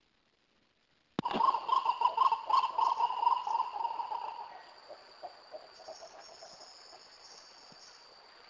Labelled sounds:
Green Ibis (Mesembrinibis cayennensis)
- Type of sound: flight call
- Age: adult
- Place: Rio Tigre (near Santa Rosa), Pastaza, Pastaza, Ecuador
- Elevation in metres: 190
- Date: 2007-05-01 06:30